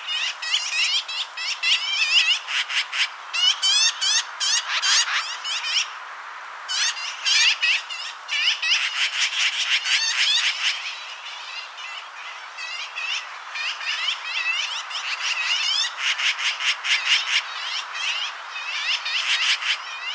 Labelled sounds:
Yellow-billed Magpie (Pica nuttalli)
- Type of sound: call